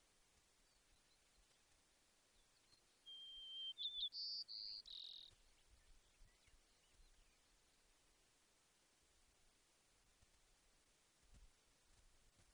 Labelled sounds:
White-crowned Sparrow (Zonotrichia leucophrys)
- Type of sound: song